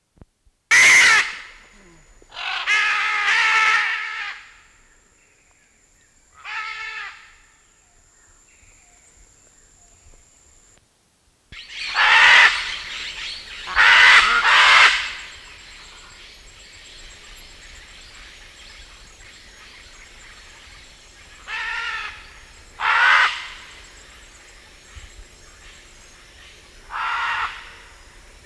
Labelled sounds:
Scarlet Macaw (Ara macao)
- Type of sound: call
- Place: Bolivia Noel Kempff Mercado National Park, Lago Caiman, Bolivia
- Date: 2002-12-14 05:53